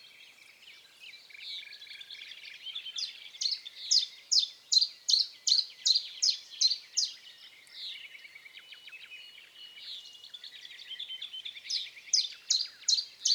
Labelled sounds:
Common Chiffchaff (Phylloscopus collybita)
- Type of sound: song